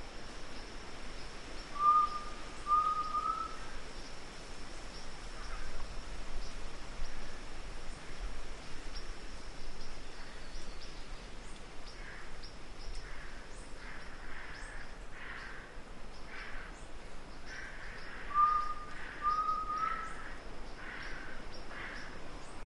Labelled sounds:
Undulated Tinamou (Crypturellus undulatus)
- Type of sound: song